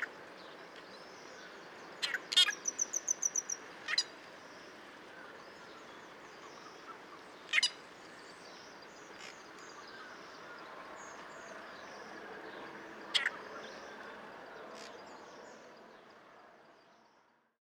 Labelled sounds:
Crested Drongo (Dicrurus forficatus)
- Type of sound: song